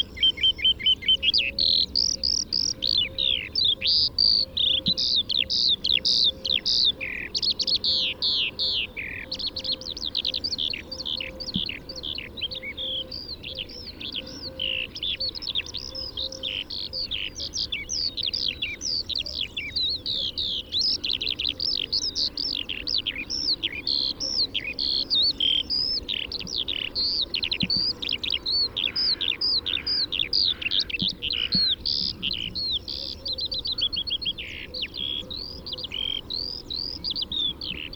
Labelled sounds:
Eurasian Skylark (Alauda arvensis)
- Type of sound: song